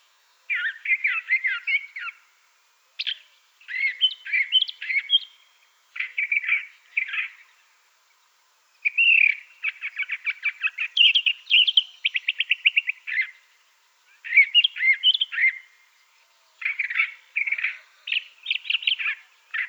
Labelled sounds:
Crissal Thrasher (Toxostoma crissale)
- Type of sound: song